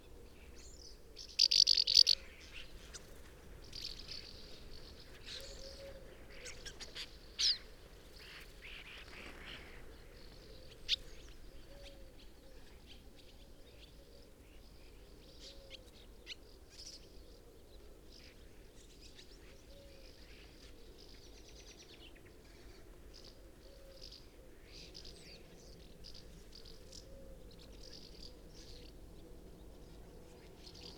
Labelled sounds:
Common House Martin (Delichon urbicum)
- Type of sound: call, flight call, song
- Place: Ryedale District (near Helperthorpe), North Yorkshire, England, United Kingdom
- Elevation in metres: 80
- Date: 2015-08-12 06:02